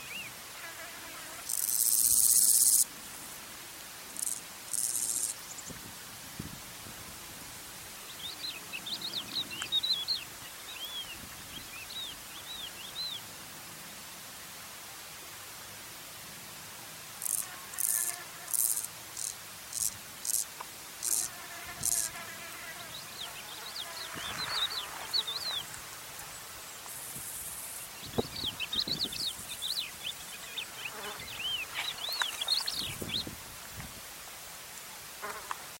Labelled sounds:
Thekla's Lark (Galerida theklae)
- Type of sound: song